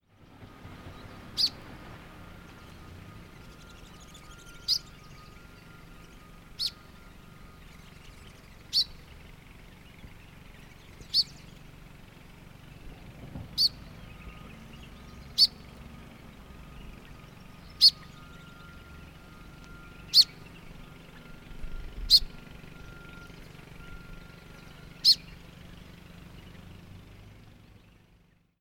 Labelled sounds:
Shining Sunbird (Cinnyris habessinicus)
- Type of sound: call
- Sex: male
- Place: Ayn Razat, Oman
- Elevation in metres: 110
- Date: 2018-12-02 12:00
- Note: Call of young male very close in Oleander tree